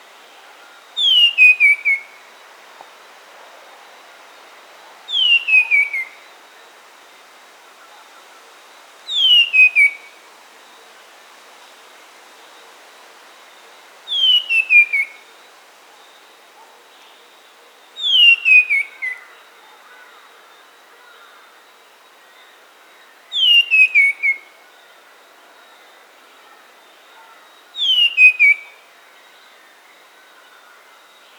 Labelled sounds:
Spotted Ground Thrush (Geokichla guttata)
- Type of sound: song